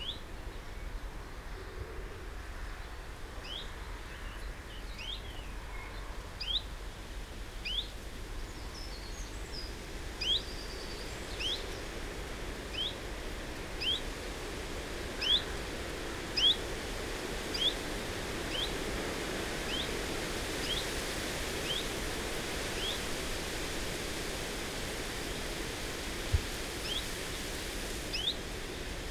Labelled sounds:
Common Chiffchaff (Phylloscopus collybita)
- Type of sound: call